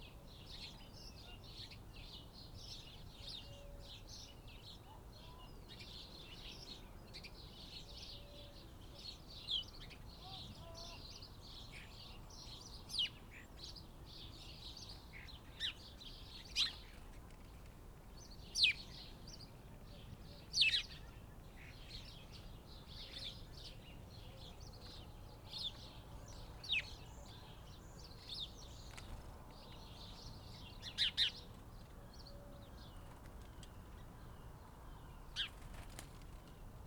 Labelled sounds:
House Sparrow (Passer domesticus)
- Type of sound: call